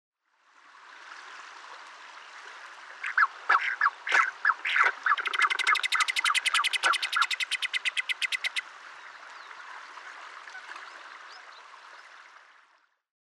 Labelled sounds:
Flying Steamer Duck (Tachyeres patachonicus)
- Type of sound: call
- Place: Porvenir, XII Región, Chile
- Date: 2018-12-12 06:30